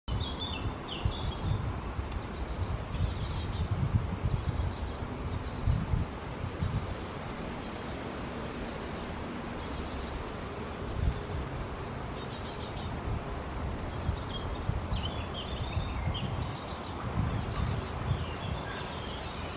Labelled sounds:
Eurasian Blue Tit (Cyanistes caeruleus)
- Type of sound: call
- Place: Debabarrena (near Mendaro), Gipuzkoa, Euskadi, Spain
- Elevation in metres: 50
- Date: 2020-05-05 10:00
- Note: bosque mixto